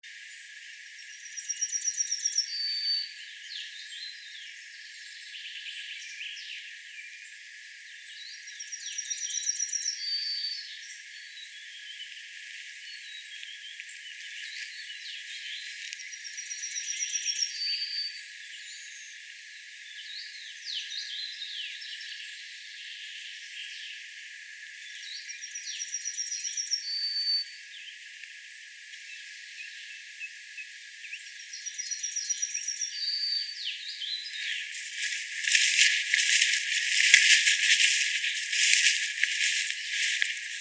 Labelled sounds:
Yellowhammer (Emberiza citrinella)
- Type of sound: song
- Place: Cheboksary, gorod Cheboksary, Республика Чувашская - Чувашия, Russian Federation
- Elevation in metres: 190
- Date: 2014-05-30 13:00